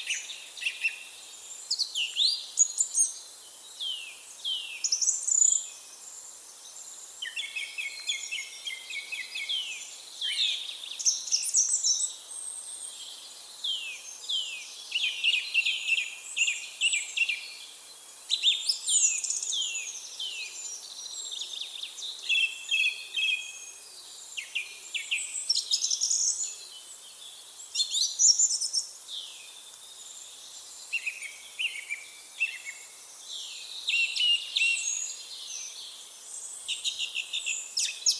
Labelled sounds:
Song Thrush (Turdus philomelos)
- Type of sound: song